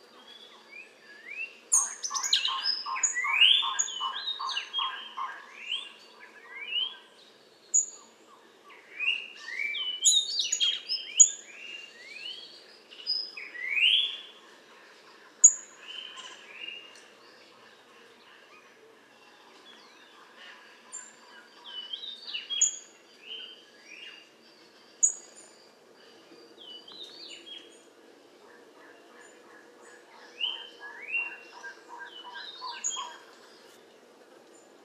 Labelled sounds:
Cinnamon-bellied Saltator (Saltator grandis)
- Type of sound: duet